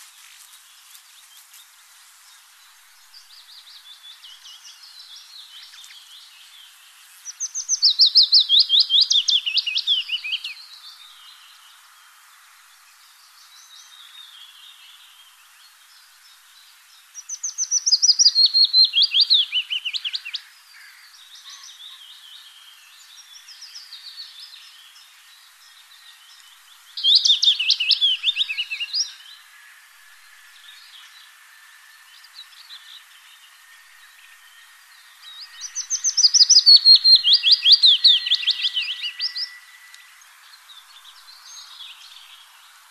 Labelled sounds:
Willow Warbler (Phylloscopus trochilus)
- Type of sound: song